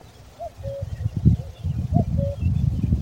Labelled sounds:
Common Cuckoo (Cuculus canorus)
- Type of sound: song
- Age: adult
- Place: Velika Kopanica, Općina Velika Kopanica, Brodsko-posavska županija, Croatia
- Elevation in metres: 90
- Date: 2020-05-22 07:30